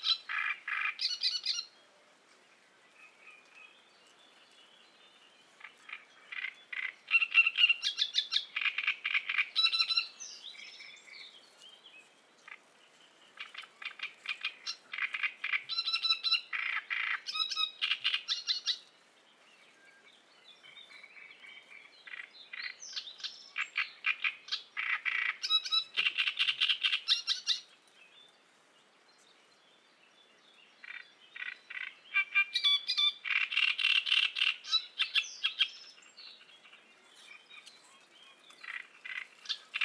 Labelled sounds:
Great Reed Warbler (Acrocephalus arundinaceus)
- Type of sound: song